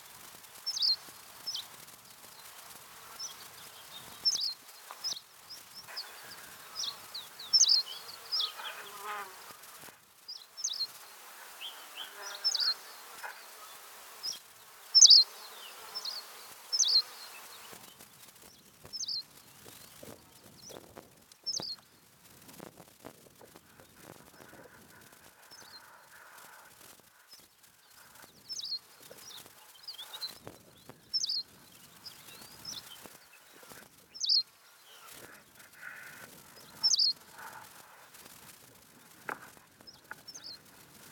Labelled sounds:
Berthelot's Pipit (Anthus berthelotii)